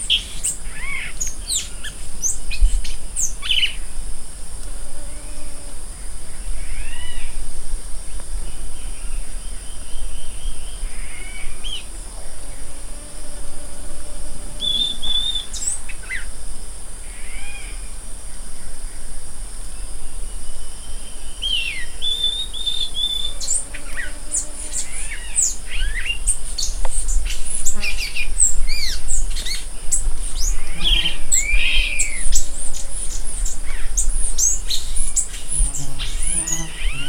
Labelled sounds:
Violaceous Euphonia (Euphonia violacea)
- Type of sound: song